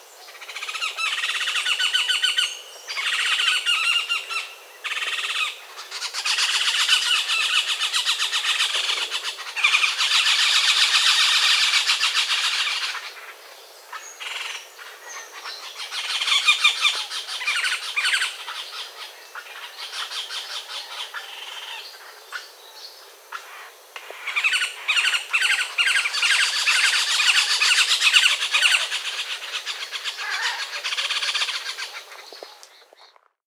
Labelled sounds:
Yellow-tufted Woodpecker (Melanerpes cruentatus)
- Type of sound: call
- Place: Wild Sumaco, Napo, Ecuador
- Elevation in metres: 1500
- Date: 2017-10-19 10:30